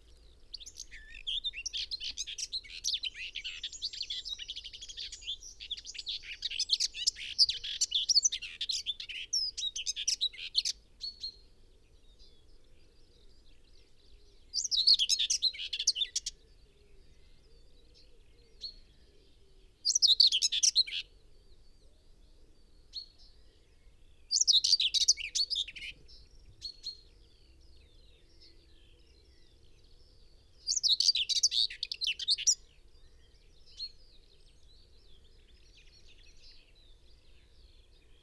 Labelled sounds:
Common Whitethroat (Curruca communis)
- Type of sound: song